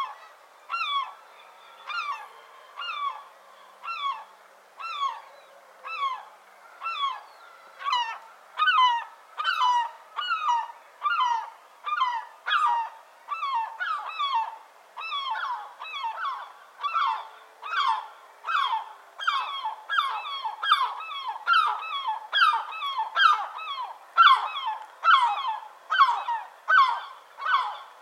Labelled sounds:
European Herring Gull (Larus argentatus)
- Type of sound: call